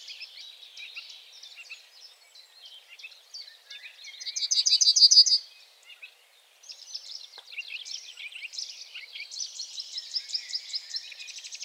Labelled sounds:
Yellowhammer (Emberiza citrinella)